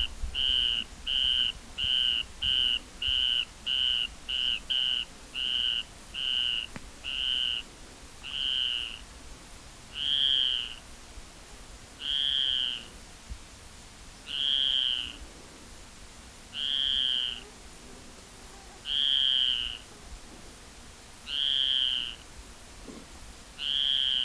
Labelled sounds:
Ocellated Crake (Micropygia schomburgkii)
- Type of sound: call